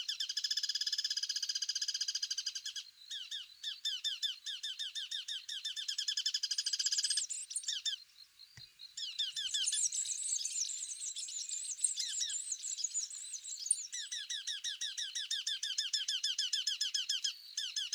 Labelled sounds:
Rufous-crowned Sparrow (Aimophila ruficeps)
- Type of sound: alarm call